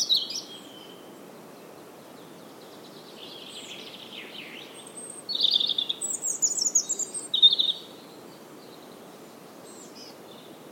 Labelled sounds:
European Robin (Erithacus rubecula)
- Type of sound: song